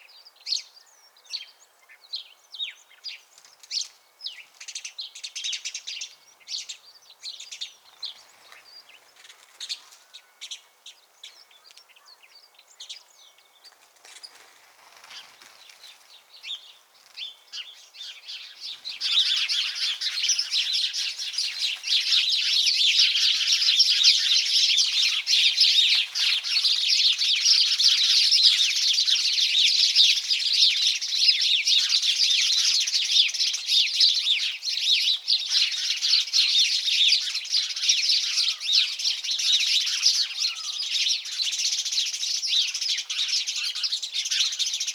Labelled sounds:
House Sparrow (Passer domesticus)
- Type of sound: song